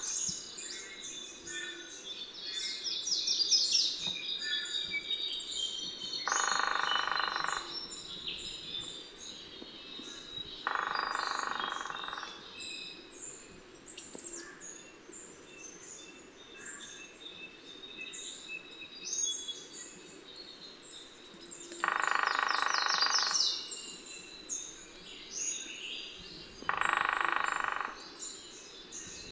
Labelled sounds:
Hairy Woodpecker (Leuconotopicus villosus)
- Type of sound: drumming